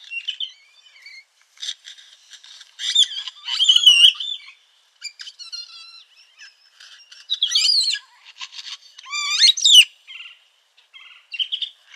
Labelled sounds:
Great-tailed Grackle (Quiscalus mexicanus)